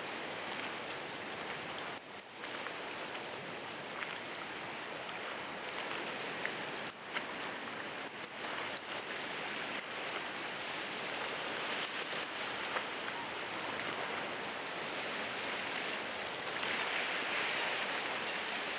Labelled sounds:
European Robin (Erithacus rubecula)
- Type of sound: call